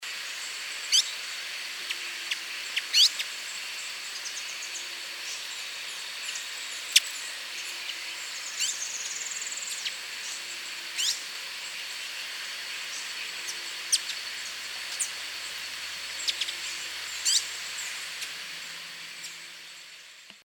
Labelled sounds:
Green-headed Tanager (Tangara seledon)
- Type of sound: call
- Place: Paratí. Patrimônio, Brazil
- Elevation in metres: 50
- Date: 2003-11-10 06:44
- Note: Humid forest. Pair